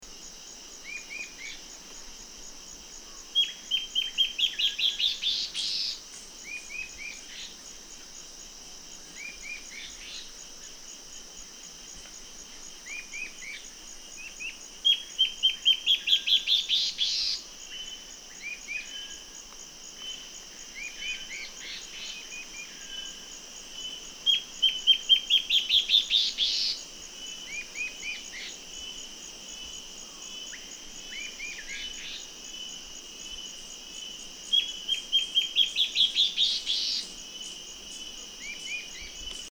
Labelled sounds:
Guianan Warbling Antbird (Hypocnemis cantator)
- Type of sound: call, song
- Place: Saracá Taquera National Forest, State of Pará, Brazil
- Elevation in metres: 170
- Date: 2020-10-22 08:00